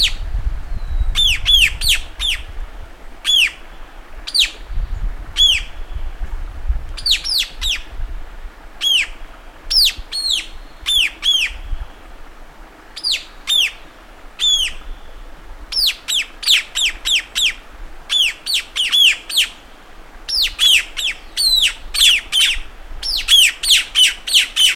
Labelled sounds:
White-capped Tanager (Sericossypha albocristata)
- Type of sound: call
- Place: Santa Rosa de Cabal, Risaralda, Colombia
- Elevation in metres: 2100
- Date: 2016-01-31 14:30